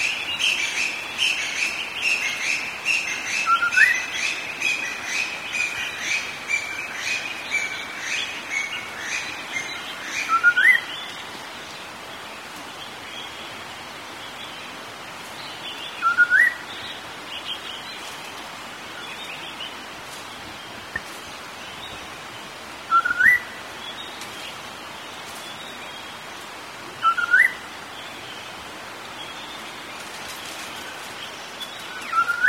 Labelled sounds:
Chinese Bamboo Partridge (Bambusicola thoracicus)
- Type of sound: song